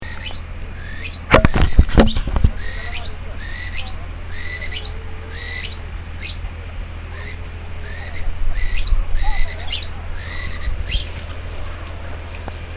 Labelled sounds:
Rufous Babbler (Argya subrufa)
- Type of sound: call
- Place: Baje, Patan, Maharashtra, India
- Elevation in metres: 800
- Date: 2013-02-20 08:30